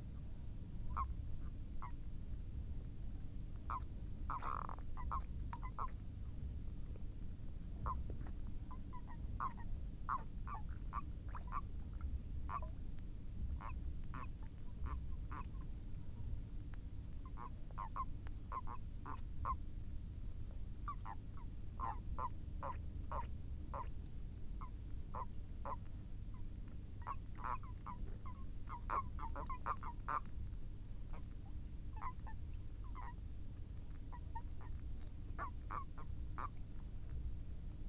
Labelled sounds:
Common Toad (Bufo bufo)
- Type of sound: advertisement call